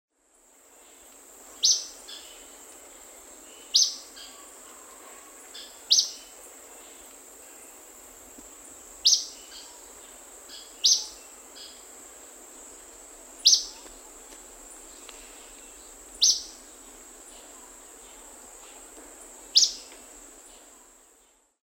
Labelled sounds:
Acadian Flycatcher (Empidonax virescens)
- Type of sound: call
- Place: Esmeraldas: Playa de Oro, village and vicinity, Río Santiago, Ecuador
- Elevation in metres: 60
- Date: 1996-11-15